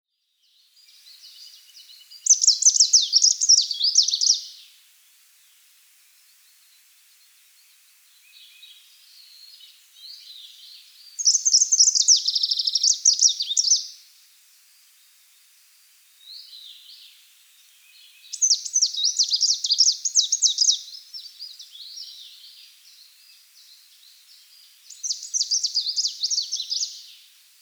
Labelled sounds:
Greenish Warbler (Phylloscopus trochiloides)
- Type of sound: Song
- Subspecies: viridanus
- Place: Ridder, Ivanovskiy Mountains, Kazakhstan
- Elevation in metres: 1300
- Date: 2013-06-29 05:00